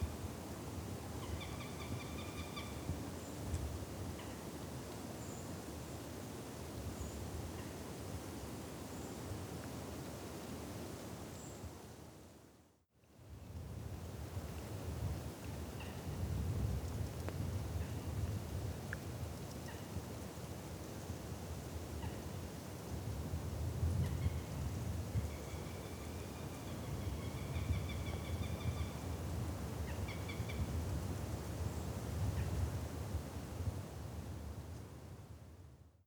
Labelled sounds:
Northern Goshawk (Accipiter gentilis)
- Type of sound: call